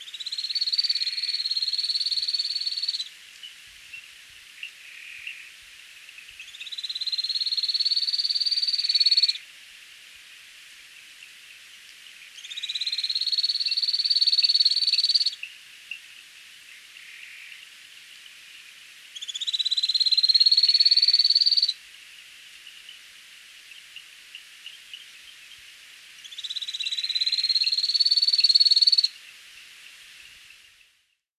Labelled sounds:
Eye-ringed Thistletail (Asthenes palpebralis)